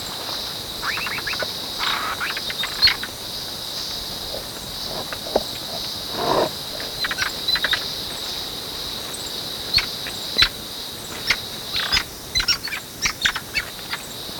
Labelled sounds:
Ashy-headed Laughingthrush (Argya cinereifrons)
- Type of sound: call